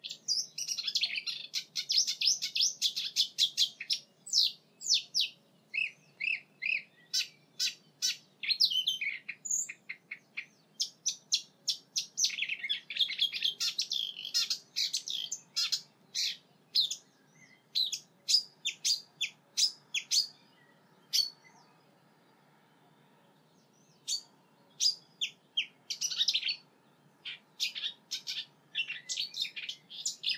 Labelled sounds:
Marsh Warbler (Acrocephalus palustris)
- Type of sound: song
- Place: Oder-Spree (near Storkow (Mark)), Brandenburg, Germany
- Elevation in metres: 40
- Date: 2021-07-13 04:51